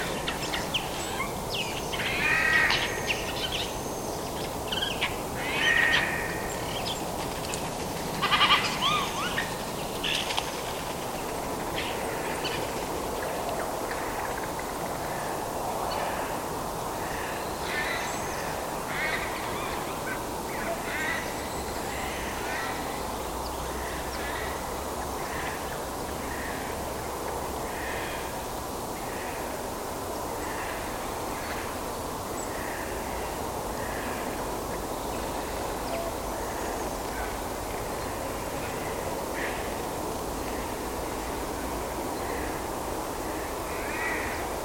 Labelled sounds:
Eurasian Jay (Garrulus glandarius)
- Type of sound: imitation, song
- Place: Tärnan, Uppland, Sweden
- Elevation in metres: 70
- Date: 2017-03-24 06:00
- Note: Mimicking sheep (Ovis) 00:08.1 and Lapwing (Vanellus vanellus) 00:08.8